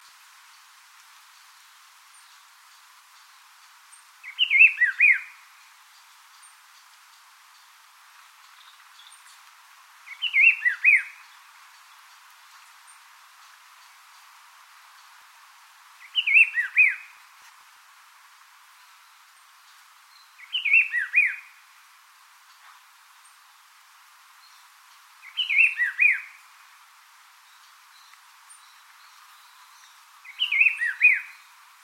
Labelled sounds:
Rufous-browed Peppershrike (Cyclarhis gujanensis)
- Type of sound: song
- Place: Sendero Los Quetzales, Chiriqui Province, Panama
- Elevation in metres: 2400
- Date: 2015-03-25 11:30
- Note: 1k Hi Pass filter, amplify to -1db Bird singing continually from high in tree